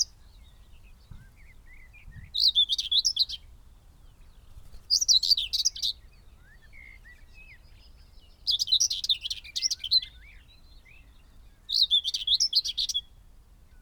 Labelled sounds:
Common Whitethroat (Curruca communis)
- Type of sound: song